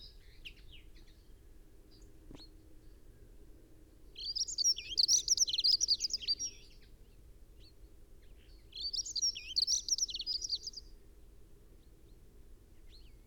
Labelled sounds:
Dunnock (Prunella modularis)
- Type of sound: song